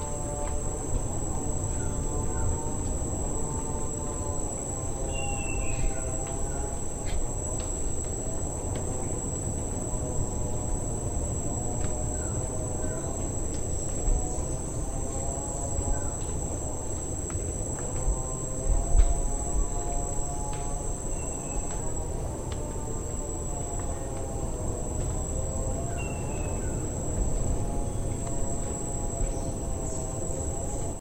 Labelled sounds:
Cinnamon Woodpecker (Celeus loricatus)